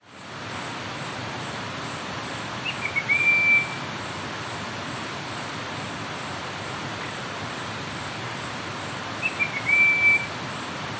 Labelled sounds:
Rusty-breasted Wren-Babbler (Gypsophila rufipectus)
- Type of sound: call, song
- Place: Talamau, Kabupaten Pasaman Barat, Sumatera Barat, Indonesia
- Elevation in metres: 1600
- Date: 2018-03-30 06:45
- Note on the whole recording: Recorded at close range from my hammock, then (after break) recorded a little farther away